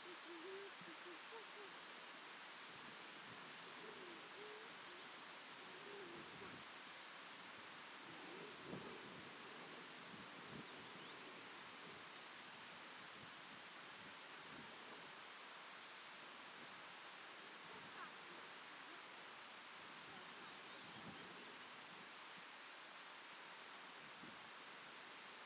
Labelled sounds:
Water Pipit (Anthus spinoletta)
- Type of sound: song